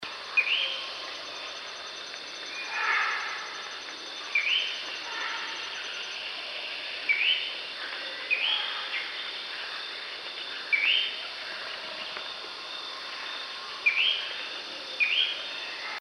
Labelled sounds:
Snow-capped Manakin (Lepidothrix nattereri)
- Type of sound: song
- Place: TI Coatá-Laranjal, south of Borba, AM, Brazil
- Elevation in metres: 30
- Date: 2004-08-11 07:09